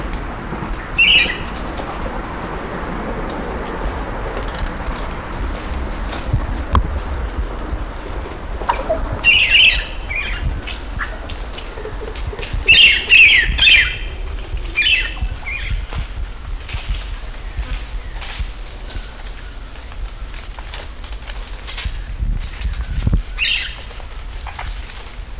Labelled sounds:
Yellow-rumped Cacique (Cacicus cela)
- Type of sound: call
- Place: Canopy Tower, Panama
- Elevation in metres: 240
- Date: 2000-12-24